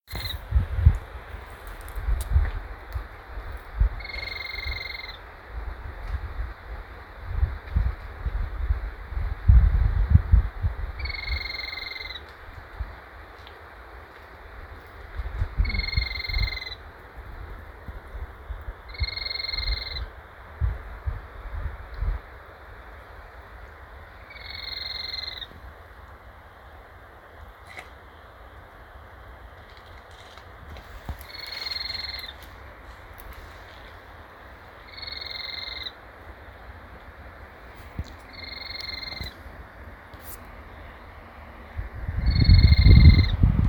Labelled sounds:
Paramo Tapaculo (Scytalopus opacus)
- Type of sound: song
- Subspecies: androstictus
- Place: San Andrés, Chinchipe, Zamora Chinchipe, Ecuador
- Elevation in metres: 3300
- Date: 2021-11-19 13:30